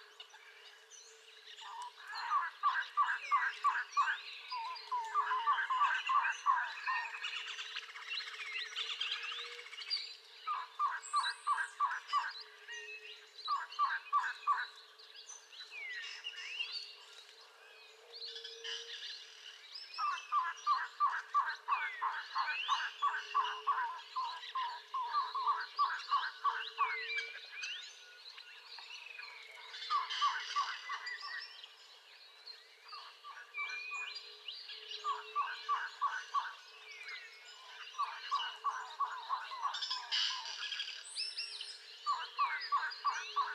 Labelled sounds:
Elegant Trogon (Trogon elegans)
- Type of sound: song